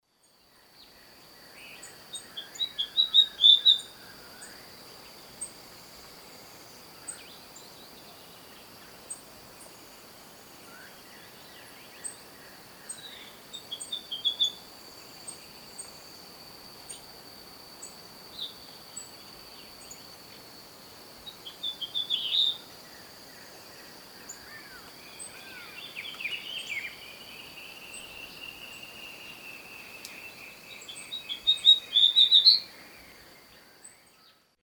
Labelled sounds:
Grey-and-gold Warbler (Myiothlypis fraseri)
- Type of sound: song
- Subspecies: fraseri
- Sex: male
- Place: Loja: Macará-Zapotillo road, Ecuador
- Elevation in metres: 600